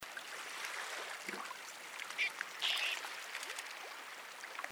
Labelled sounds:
Fairy Prion (Pachyptila turtur)
- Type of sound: call
- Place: Hauraki Gulf, Auckland, New Zealand
- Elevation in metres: -50
- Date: 2015-11-26 16:30
- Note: Calls among several birds around boat, probably aggressive interactions while squabbling over chum. Not positive about identification (other species were in attendance: Pterodroma cookii, Puffinus carneipes), but most likely source